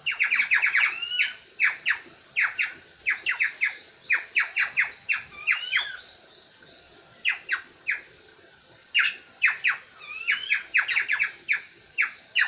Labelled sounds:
Black-chested Jay (Cyanocorax affinis)